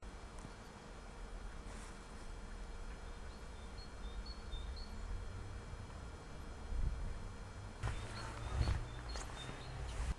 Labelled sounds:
Great Tit (Parus major)
- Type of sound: song
- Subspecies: major
- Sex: male
- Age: adult
- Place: Gmina Kęty (near Kęty), Powiat oświęcimski, Małopolskie, Poland
- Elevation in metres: 280
- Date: 2022-01-06 13:50